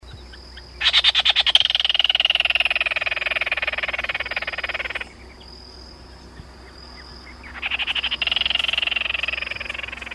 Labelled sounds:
Grey-breasted Crake (Laterallus exilis)
- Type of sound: song
- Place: Cubatão, São Paulo, Brazil
- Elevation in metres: 0
- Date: 2006-09-03 16:00
- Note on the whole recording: reaction to play-back in wet meadow close to mangrove